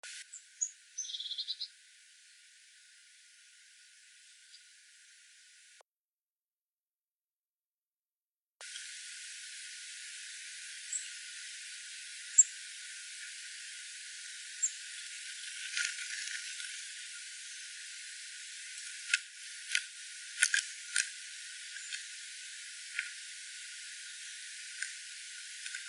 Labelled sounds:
Eurasian Blue Tit (Cyanistes caeruleus)
- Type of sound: call
- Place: Augsburg, Siebenbrunn-Süd north, Germany
- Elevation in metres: 500
- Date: 2017-10-13 09:00